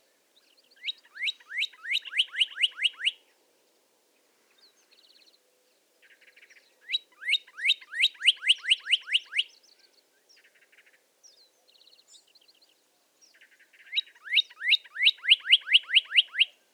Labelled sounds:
Pyrrhuloxia (Cardinalis sinuatus)
- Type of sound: song